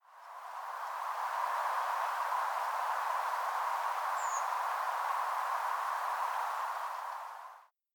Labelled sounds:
Redwing (Turdus iliacus)
- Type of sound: nocturnal flight call
- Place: Stockholm, Stockholm Municipality, Stockholms län, Sweden
- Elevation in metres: 40
- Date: 2020-09-18 03:30